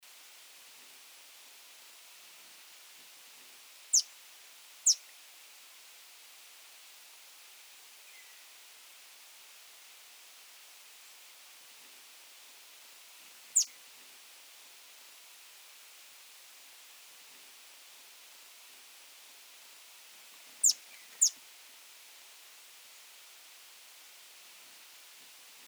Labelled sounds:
Longuemare's Sunangel (Heliangelus clarisse)
- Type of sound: call
- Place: Manaure, Cesar, Colombia
- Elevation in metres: 2700
- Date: 2022-11-10 11:59